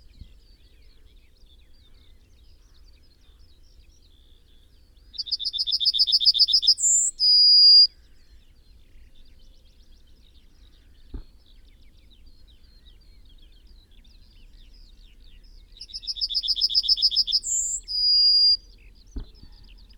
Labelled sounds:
Yellowhammer (Emberiza citrinella)
- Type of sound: song